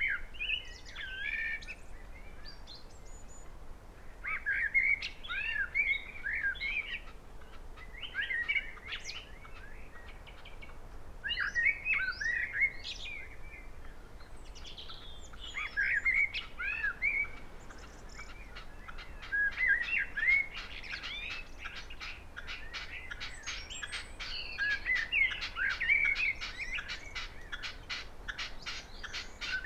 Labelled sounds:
Common Blackbird (Turdus merula)
- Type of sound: song